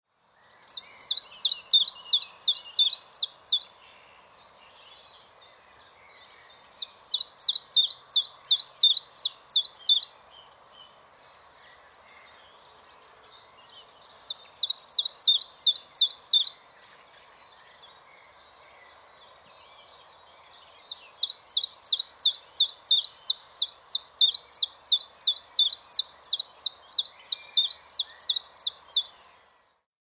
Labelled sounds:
Common Chiffchaff (Phylloscopus collybita)
- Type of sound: song
- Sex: male
- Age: adult
- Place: Knepp Estate, West Grinstead, West Sussex, England, United Kingdom
- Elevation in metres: 20
- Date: 2022-03-27 09:00
- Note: Recorded in the scrubland on Knepp Estate, with XY and parabolic microphones. EQ used to reduce traffic noise only. Temperature 7 degrees